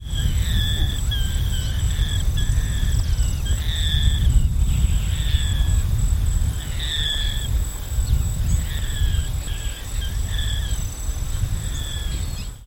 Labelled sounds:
Ocellated Crake (Micropygia schomburgkii)
- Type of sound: song
- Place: La Escalera, Bolívar, Venezuela
- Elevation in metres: 1400
- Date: 2015-02-01 00:00